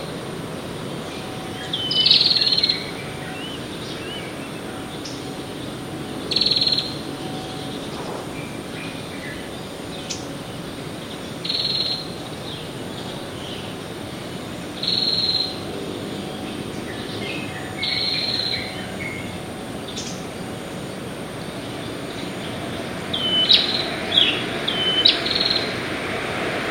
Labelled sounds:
Olive-backed Tailorbird (Orthotomus sepium)
- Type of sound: call
- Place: Tanah Sereal (near Bogor), Kota Bogor, Jawa Barat, Indonesia
- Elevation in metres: 200
- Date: 2015-06-22 06:30